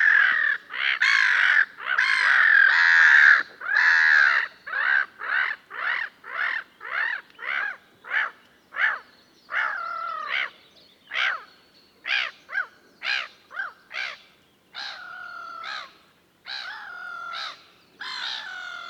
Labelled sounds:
Black-headed Gull (Chroicocephalus ridibundus)
- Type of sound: song